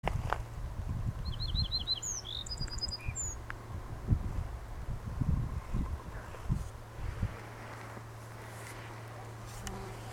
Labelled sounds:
Little Bunting (Emberiza pusilla)
- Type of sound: song
- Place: Khonuu, Momskiy Natsional'nyy Ulus, Respublika Sakha (Yakutiya), Russian Federation
- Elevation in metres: 200
- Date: 2021-06-08 09:00